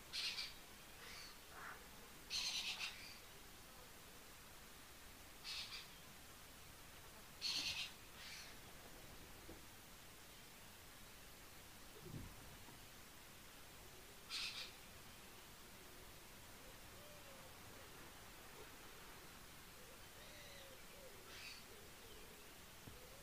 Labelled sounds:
Lesser Kestrel (Falco naumanni)